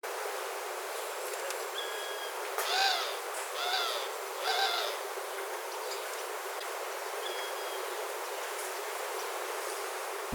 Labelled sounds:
Eurasian Collared Dove (Streptopelia decaocto)
- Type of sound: call
- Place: Abchasia, Pizunda, Georgia
- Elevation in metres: 80
- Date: 2014-08-24 08:00